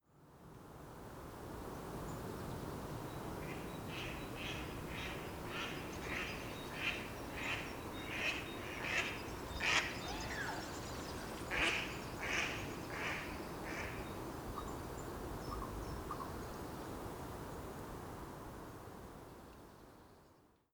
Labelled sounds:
Mallard (Anas platyrhynchos)
- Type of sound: flight call
- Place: Baden-Württemberg (near Markgröningen), Stuttgart, Baden-Württemberg, Germany
- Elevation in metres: 190
- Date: 2017-01-27
- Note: In flight low over river. Extract of XC354679